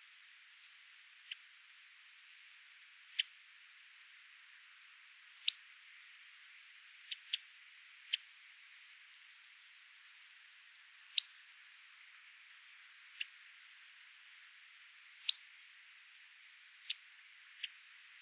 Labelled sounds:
Rock Bunting (Emberiza cia)
- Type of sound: call